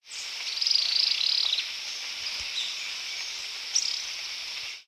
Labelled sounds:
Ecuadorian Tyrannulet (Phylloscartes gualaquizae)
- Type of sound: song
- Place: Abra Patricia road, San Martín, Peru
- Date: 2007-12-31 15:00
- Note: ID certainty 100%. (Archiv. tape 524 side A track 66 seq. A)